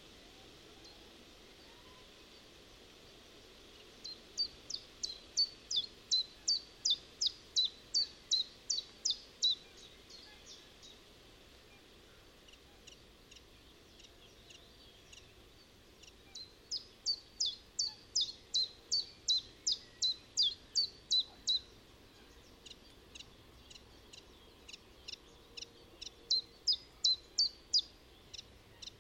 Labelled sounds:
Common Chiffchaff (Phylloscopus collybita)